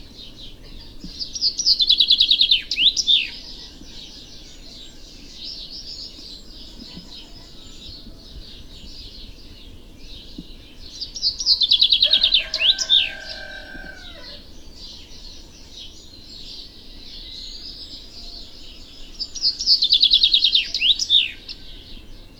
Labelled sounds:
Common Chaffinch (Fringilla coelebs)
- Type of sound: song
- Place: Gavarnie, Hautes-Pyrénées, Languedoc-Roussillon Midi-Pyrénées, France
- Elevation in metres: 1500
- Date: 2016-06-06 21:00
- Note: Recorded with Tascam DR05 and amplified parabole Wildtronics, mono model - Normaliszed with Audacity - Habitat : some trees in an open land near the river. During a training in ornithology in Pyrenean mountains. Bird seen, in the middle of a little tree. Typical call of this region